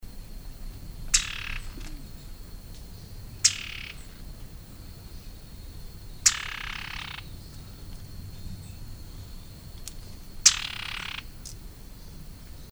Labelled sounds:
Rufous-capped Spinetail (Synallaxis ruficapilla)
- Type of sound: call
- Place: Ubatuba, SP. Folha Seca, Brazil
- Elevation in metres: 10
- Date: 1998-06-14 08:19
- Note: Lowland humid forest